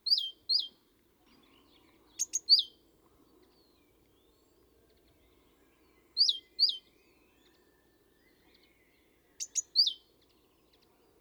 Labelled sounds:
Great Tit (Parus major)